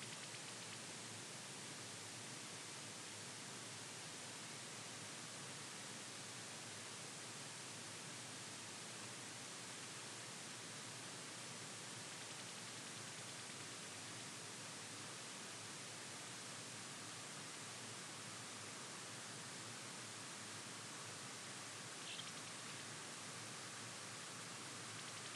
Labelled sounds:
Hazel Grouse (Tetrastes bonasia)